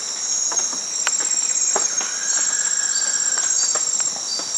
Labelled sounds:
Northern Bentbill (Oncostoma cinereigulare)
- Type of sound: song
- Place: Las Esquinas Rainforest Lodge, Puntarenas, Costa Rica
- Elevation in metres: 260
- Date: 2012-08-11 10:30